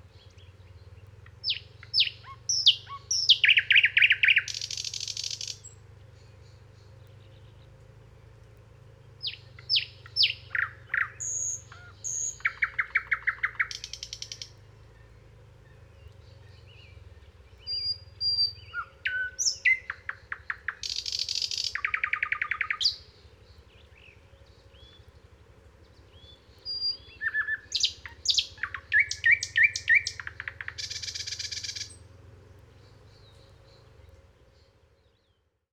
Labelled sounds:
Thrush Nightingale (Luscinia luscinia)
- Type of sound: song